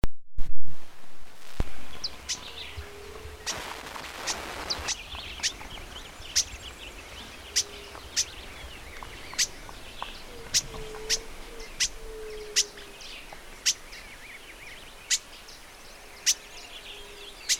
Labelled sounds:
Grey-throated Warbling Finch (Microspingus cabanisi)
- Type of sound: alarm call
- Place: Alrededores Paso Centurión, Cerro Largo, Uruguay
- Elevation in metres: 70
- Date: 2021-11-18 09:00